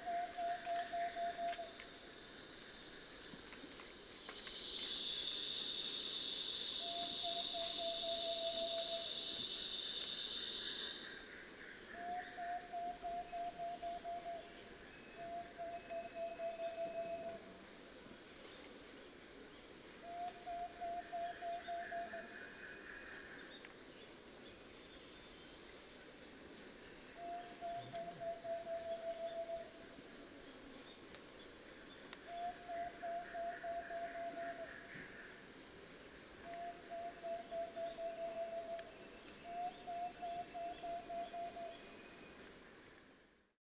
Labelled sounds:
Yellow-spotted Barbet (Buccanodon duchaillui)
- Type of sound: song